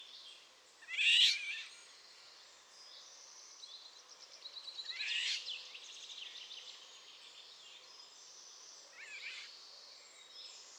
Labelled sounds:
Eurasian Golden Oriole (Oriolus oriolus)
- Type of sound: "ki-zieeh", call, flight call
- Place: Les Bréviaires, Yvelines, Île-de-France, France
- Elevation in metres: 170
- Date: 2020-05-22 05:30